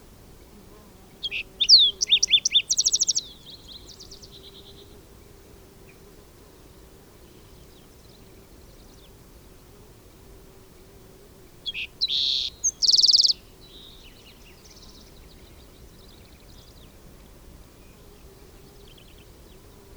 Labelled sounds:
Green-tailed Towhee (Pipilo chlorurus)
- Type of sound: song